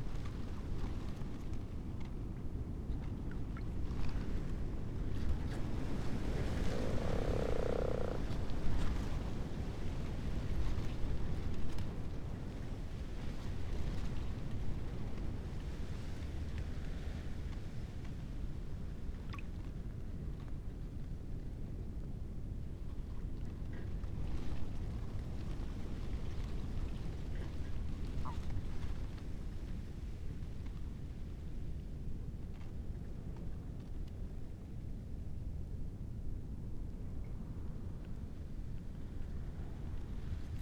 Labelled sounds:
Common Frog (Rana temporaria)
- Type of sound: advertisement call